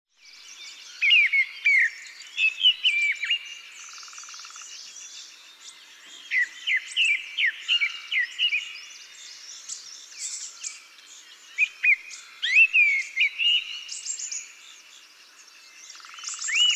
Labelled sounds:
Grey-winged Blackbird (Turdus boulboul)
- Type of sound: song
- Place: Lower Mandala road, Arrunachal Pradesh, India
- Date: 2018-04-05 06:00